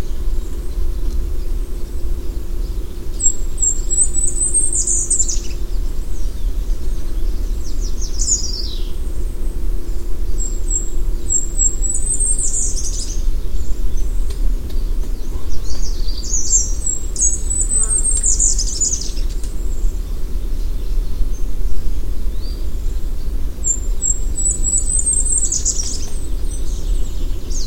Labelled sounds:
Golden-crowned Kinglet (Regulus satrapa)
- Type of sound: song